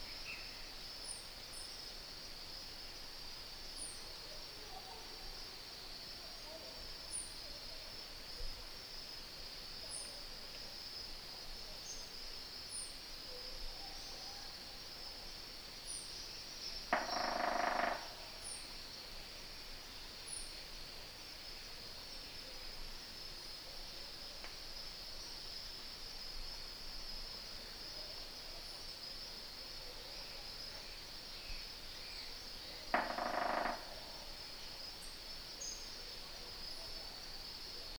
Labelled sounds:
Blond-crested Woodpecker (Celeus flavescens)
- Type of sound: drumming
- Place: Reserva Ecológica dos Petroleiros, Tinguá, Nova Iguaçu, RJ, Brazil
- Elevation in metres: 125
- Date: 2016-06-09 16:00